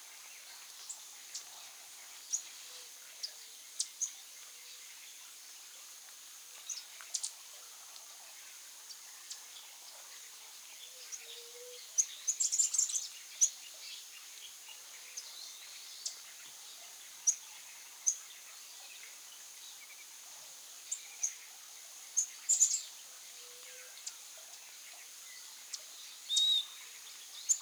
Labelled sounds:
White-eared Conebill (Conirostrum leucogenys)
- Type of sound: call, flight call, subsong
- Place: Quebrada Madrigal, Cambao, Cundinamarca, Colombia
- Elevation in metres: 220
- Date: 2022-08-06 07:40
- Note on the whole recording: DCB 853-7